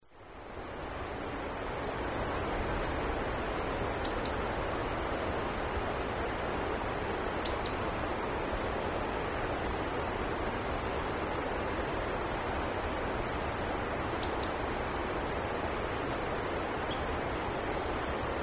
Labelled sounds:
Rufous-breasted Flycatcher (Leptopogon rufipectus)